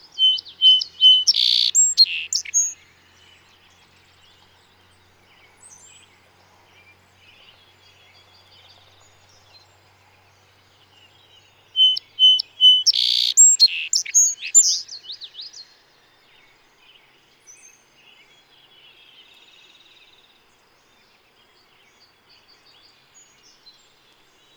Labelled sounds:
Song Sparrow (Melospiza melodia)
- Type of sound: song